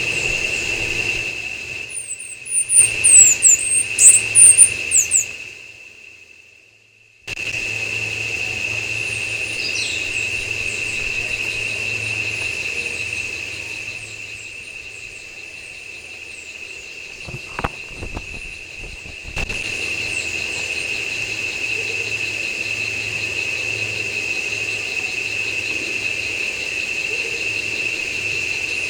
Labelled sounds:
Band-tailed Barbthroat (Threnetes ruckeri)
- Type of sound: song
- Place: La Selva Biological Station, Sarapiqui, Heredia, Costa Rica
- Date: 2013-03-22 8:41